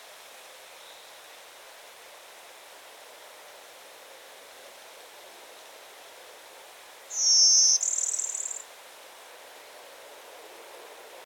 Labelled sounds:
Blue-winged Warbler (Vermivora cyanoptera)
- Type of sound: song